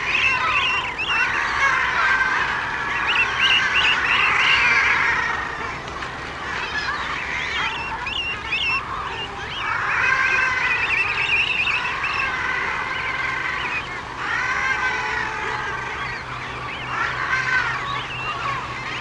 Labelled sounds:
Common Murre (Uria aalge)